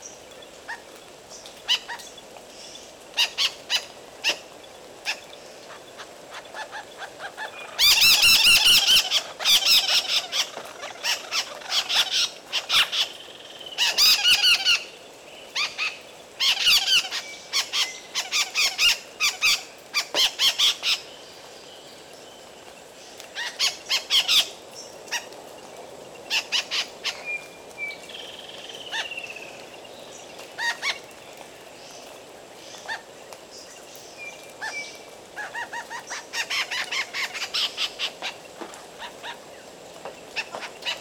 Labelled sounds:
Southern White-crowned Shrike (Eurocephalus anguitimens)